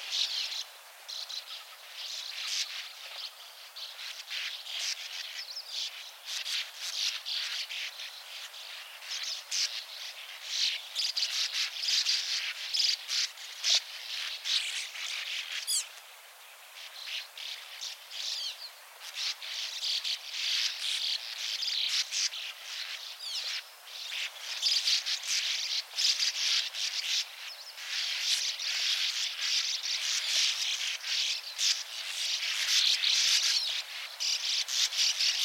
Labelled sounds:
Sand Martin (Riparia riparia)
- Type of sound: flight call